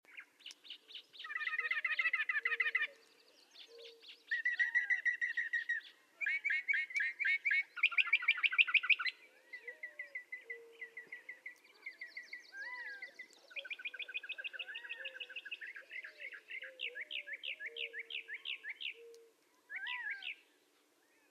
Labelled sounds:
Northern Mockingbird (Mimus polyglottos)
- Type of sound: call, song
- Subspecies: polyglottos
- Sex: male
- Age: adult
- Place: Carlisle Canyon, Grant County, New Mexico, United States
- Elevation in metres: 1400
- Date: 2019-06-01 06:08
- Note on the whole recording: individual no 3 of 4 recorded on this morning (labeled nos 1, 3, 4) (no 2 only in background of Lucy's Warbler); intermittent song because it keeps getting in chases with another bird, hence some of the aggressive calling after 0:32 and 1:37 (better), 3:13, 3:51; interval shortened at 1:52; interval shortened at 4:25 for song and rasping calls